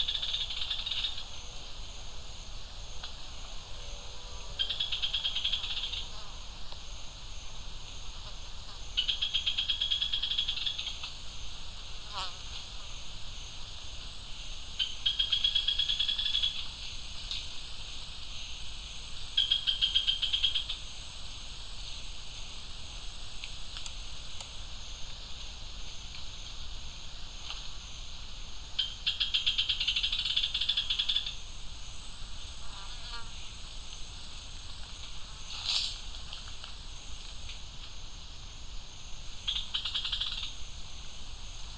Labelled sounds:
White-eyed Tody-Tyrant (Hemitriccus zosterops)
- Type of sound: rattle
- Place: Tabajos tracks, Sao Gabriel da Cachoeira, Amazonas, Brazil
- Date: 2006-07-22 10:30
- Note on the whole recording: ID certainty 100%. (Archiv. tape 393 side A track 30 seq. B)